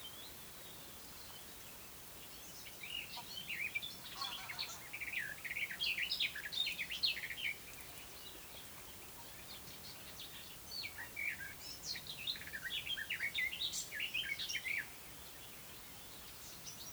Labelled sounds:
Garden Warbler (Sylvia borin)
- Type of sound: song